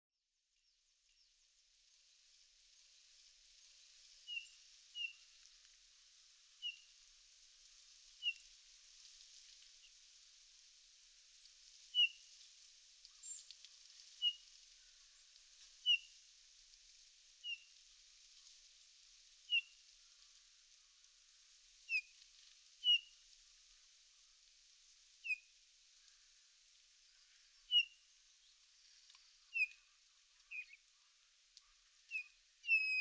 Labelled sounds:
Eurasian Bullfinch (Pyrrhula pyrrhula)
- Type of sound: call, song
- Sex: female, male
- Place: Oviedo, Asturias, Principado de Asturias, Spain
- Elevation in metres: 460
- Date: 2021-02-22 12:00